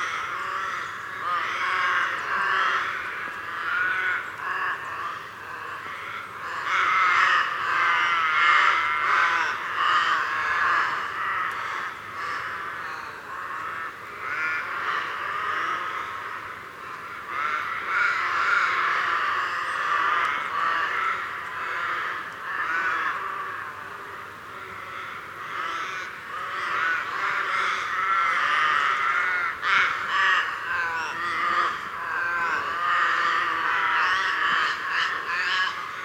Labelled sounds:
Forest Raven (Corvus tasmanicus)
- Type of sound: call